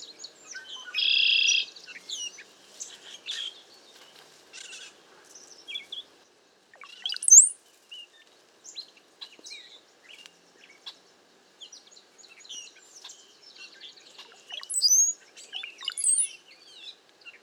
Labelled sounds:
Brown-headed Cowbird (Molothrus ater)